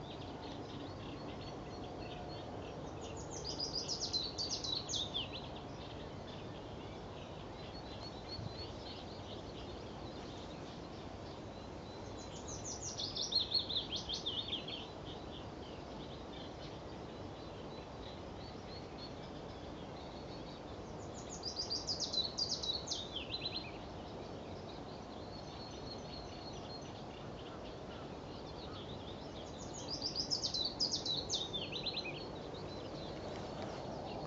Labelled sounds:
Willow Warbler (Phylloscopus trochilus)
- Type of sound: song